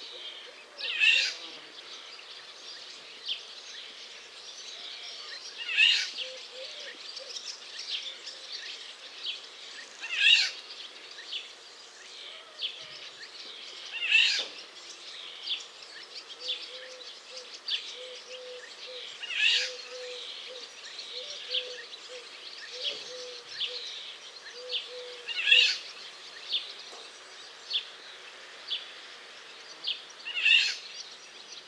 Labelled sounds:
Eurasian Golden Oriole (Oriolus oriolus)
- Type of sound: call